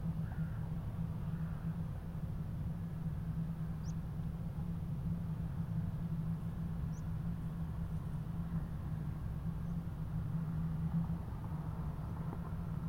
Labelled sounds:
Meadow Pipit (Anthus pratensis)
- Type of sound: flight call
- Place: Trécon, Marne, Grand Est, France
- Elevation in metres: 100
- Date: 2019-09-06 06:30